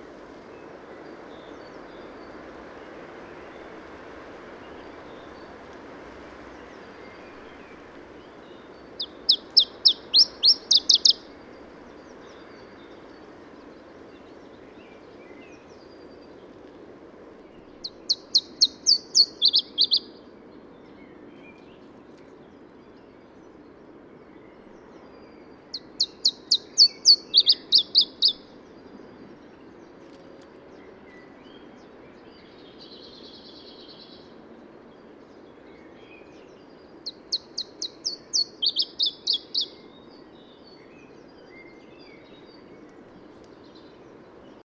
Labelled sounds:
Iberian Chiffchaff (Phylloscopus ibericus)
- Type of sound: song